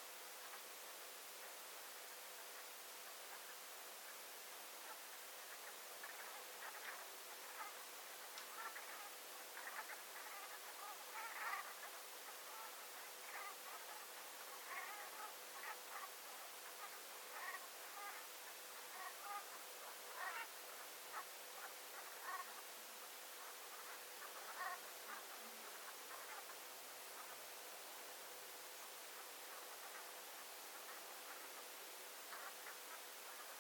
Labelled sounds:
Brant Goose (Branta bernicla)
- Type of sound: nocturnal flight call